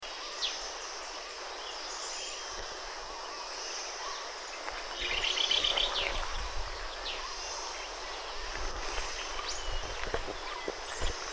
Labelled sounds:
Blue-winged Minla (Actinodura cyanouroptera)
- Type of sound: call
- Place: Dzulekie, Kohima, Nagaland, India
- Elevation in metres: 1700
- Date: 2015-05-07 10:30